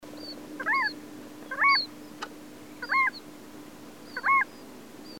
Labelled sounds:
Tibetan Sandgrouse (Syrrhaptes tibetanus)
- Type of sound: flight call
- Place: Budongqan, Yushu, Qinghai, China
- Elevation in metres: 4600
- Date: 2017-07-12 07:00
- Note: Not exact place, but nearby Budongquan main road